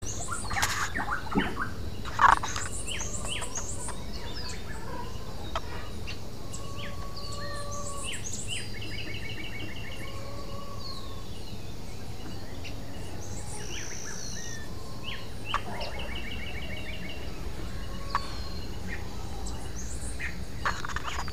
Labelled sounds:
Black-striped Sparrow (Arremonops conirostris)
- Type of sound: song
- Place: San Vicente de Chucurí, Santander, Colombia
- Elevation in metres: 1400
- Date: 2017-11-10 05:30
- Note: habitat is cacao plantation with few shade trees. song is at sec 00:06 to 00:10 and 00:13 to 00:17 I am thinking of Turdidae, but I couldn`t find a match for the series of similar notes at the end